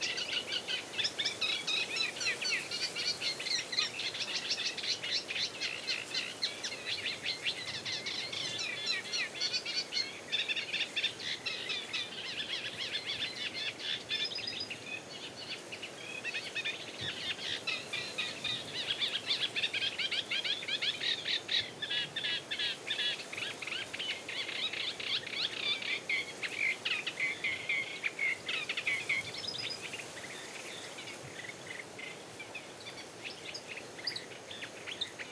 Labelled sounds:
Eurasian Reed Warbler (Acrocephalus scirpaceus)
- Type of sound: song